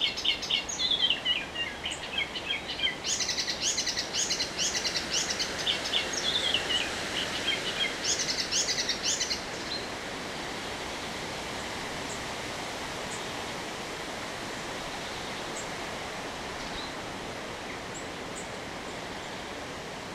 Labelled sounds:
Icterine Warbler (Hippolais icterina)